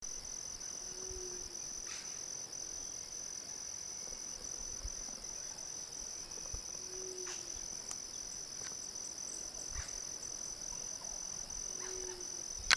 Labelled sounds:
Ruddy Quail-Dove (Geotrygon montana)
- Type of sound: song
- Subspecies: montana
- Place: Parque Nacional La Muralla, Olancho, Honduras
- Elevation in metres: 900
- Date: 2016-07-27 15:30